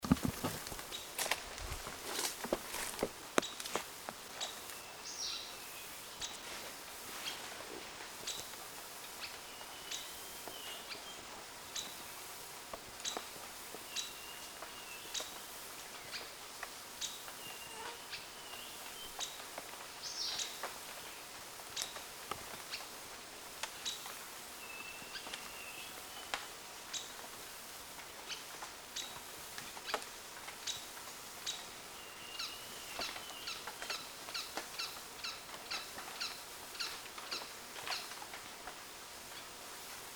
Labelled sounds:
Ochre-bellied Flycatcher (Mionectes oleagineus)
- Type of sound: call, song
- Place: Rio Bravo Research Area, Orange Walk Dist., Belize
- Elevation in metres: 100
- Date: 1994-02-26
- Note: Calls ('pik'), some song towards end